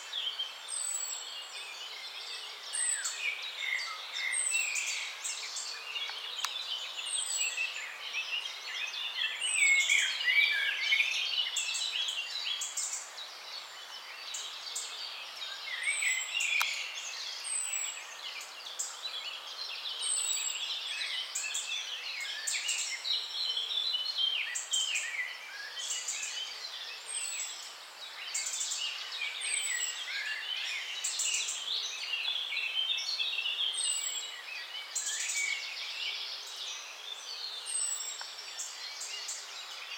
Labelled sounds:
European Robin (Erithacus rubecula)
- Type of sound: call